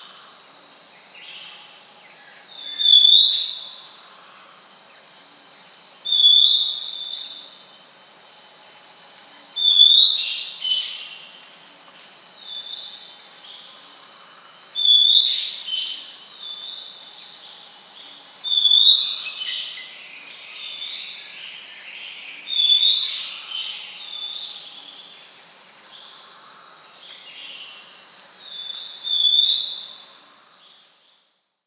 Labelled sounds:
Bornean Black-capped Babbler (Pellorneum capistratoides)